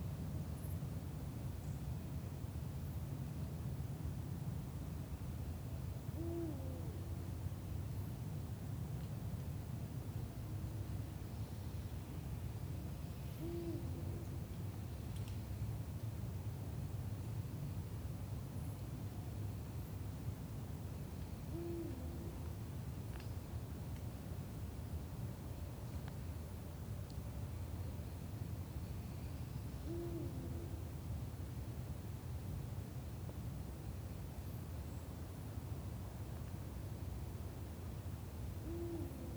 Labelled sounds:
Eurasian Eagle-Owl (Bubo bubo)
- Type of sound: song